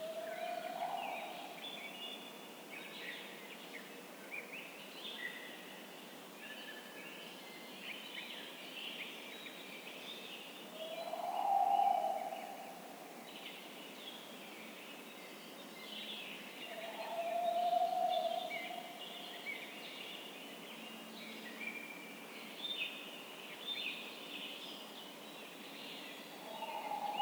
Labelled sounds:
Tawny Owl (Strix aluco)